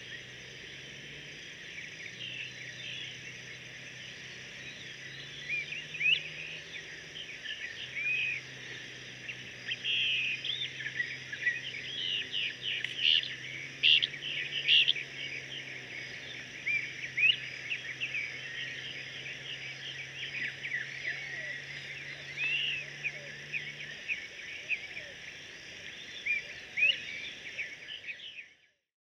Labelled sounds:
Crested Bobwhite (Colinus cristatus)
- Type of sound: song